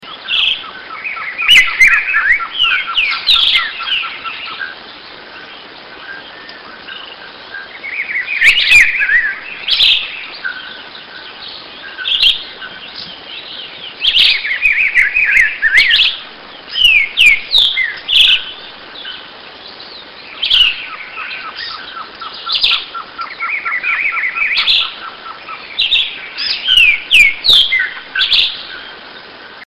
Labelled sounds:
Black-throated Grosbeak (Saltator fuliginosus)
- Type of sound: call, song
- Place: Jundiá, Parque Nacional da Serra do Itajaí, Apiúna, Santa Catarina, Brazil
- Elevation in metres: 600
- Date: 2007-10-12 09:40